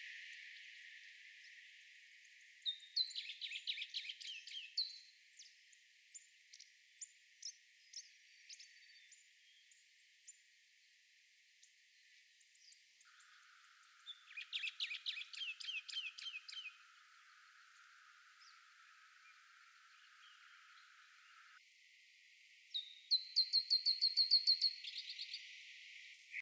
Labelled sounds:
Abert's Towhee (Melozone aberti)
- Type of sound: song